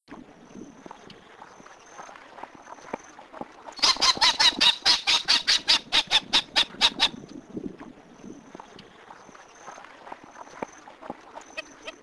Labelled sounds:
Wattled Jacana (Jacana jacana)
- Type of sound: call
- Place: Los Llanos, Apure, Venezuela
- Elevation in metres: 90
- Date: 2000-12-12 00:00